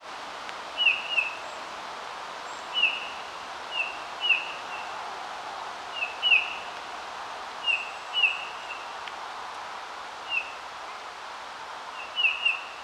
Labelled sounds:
Eurasian Bullfinch (Pyrrhula pyrrhula)
- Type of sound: song
- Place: Hochtaunuskreis (near Kronberg im Taunus), Darmstadt, Hessen, Germany
- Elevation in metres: 650
- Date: 2019-02-18 17:00
- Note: two birds, high pass filter